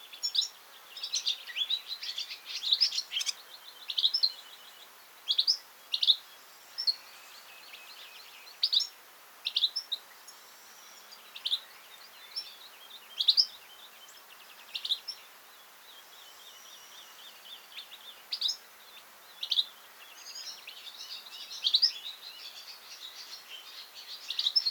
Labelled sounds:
European Goldfinch (Carduelis carduelis)